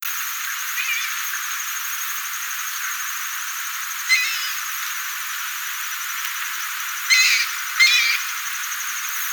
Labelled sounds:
Ring-billed Gull (Larus delawarensis)
- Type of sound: call
- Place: Gothic Bridge (near New York), New York County, New York, United States
- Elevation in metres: 40
- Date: 2020-09-27 09:52